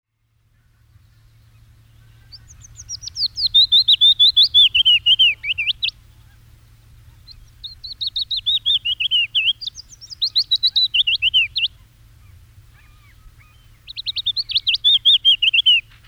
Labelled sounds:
Willow Warbler (Phylloscopus trochilus)
- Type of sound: song
- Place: Folkeparken, Tromsø, Norway
- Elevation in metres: 20
- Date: 1965-05-15 09:00